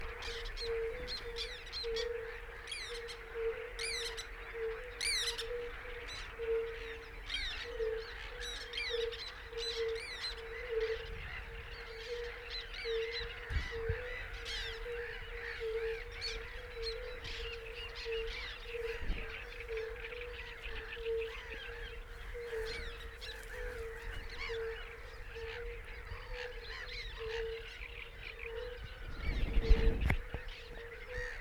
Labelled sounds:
Black Tern (Chlidonias niger)
- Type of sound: call, flight call
- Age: adult
- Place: Gmina Brodnica, śremski, Wielkopolskie, Poland
- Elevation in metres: 60
- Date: 2020-05-09 18:05
- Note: Small fish pond complex. Recorder Zoom H1